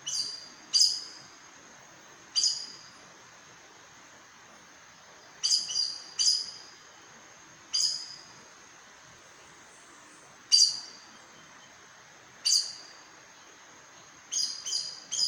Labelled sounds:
Collared Aracari (Pteroglossus torquatus)
- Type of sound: song